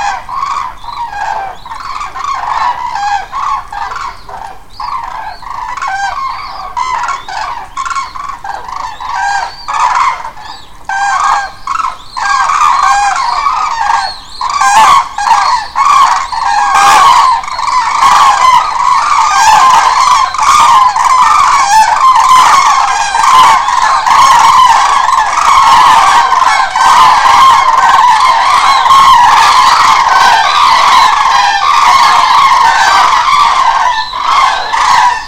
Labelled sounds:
Common Crane (Grus grus)